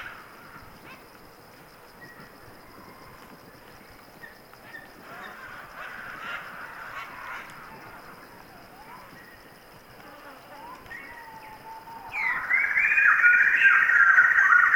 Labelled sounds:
White-crested Laughingthrush (Garrulax leucolophus)
- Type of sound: call, song
- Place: Song Thai (Maharaj), Thung Yai Naresuan Wildlife Sanctuary, Thailand
- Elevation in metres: 480
- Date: 2015-04-12 17:15